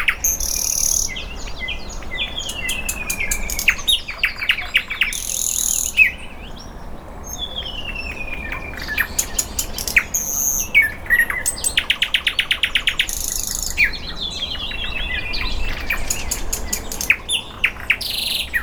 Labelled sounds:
Thrush Nightingale (Luscinia luscinia)
- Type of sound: song